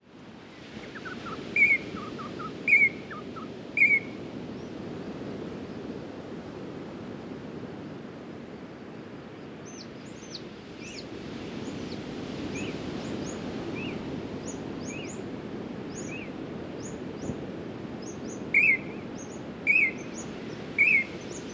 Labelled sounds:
Singing Honeyeater (Gavicalis virescens)
- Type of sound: call
- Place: Hayborough, City of Victor Harbor, South Australia, Australia
- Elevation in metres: 10
- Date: 2019-06-17 14:00